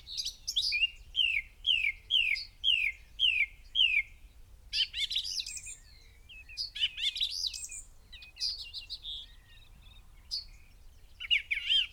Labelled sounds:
Song Thrush (Turdus philomelos)
- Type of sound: song